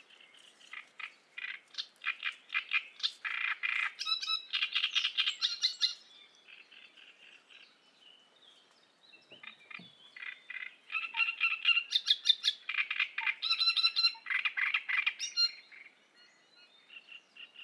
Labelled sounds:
Great Reed Warbler (Acrocephalus arundinaceus)
- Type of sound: song